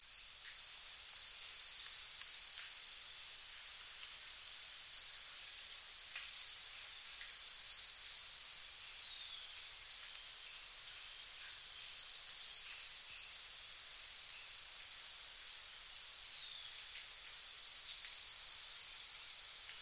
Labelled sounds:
Orange-billed Sparrow (Arremon aurantiirostris)
- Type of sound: song
- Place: Silanche reserve, Pichincha, Ecuador
- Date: 2006-02-25 11:00
- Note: ID certainty 100%. (Archiv. tape 195 side A track 32 seq. A)